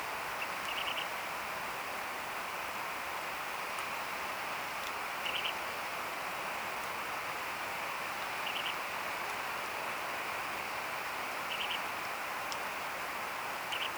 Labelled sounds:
Kentish Plover (Charadrius alexandrinus)
- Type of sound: song
- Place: Arrondissement d'Arles (near Arles), Bouches-du-Rhone, Provence-Alpes-Côte d'Azur, France
- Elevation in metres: 0
- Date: 2022-04-08 05:00